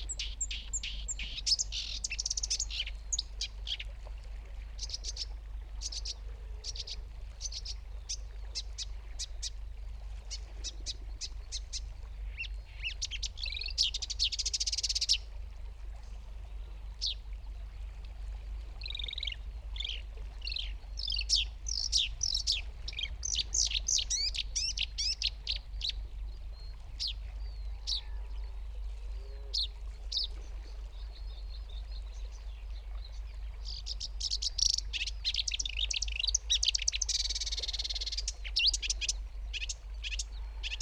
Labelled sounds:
Marsh Warbler (Acrocephalus palustris)
- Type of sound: song